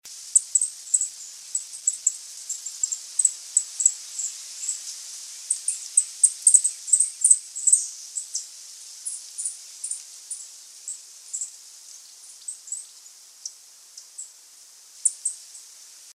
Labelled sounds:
Pearled Treerunner (Margarornis squamiger)
- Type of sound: call
- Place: Locotal, La Siberia, Santa Cruz, Bolivia
- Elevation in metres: 2500
- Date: 2021-02-21 15:21
- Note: DCB 825-14a